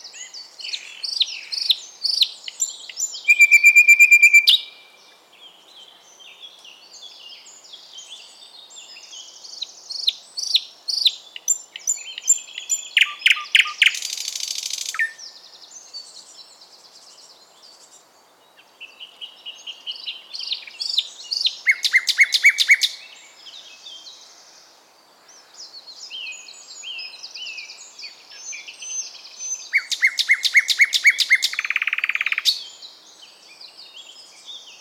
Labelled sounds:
Thrush Nightingale (Luscinia luscinia)
- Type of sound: song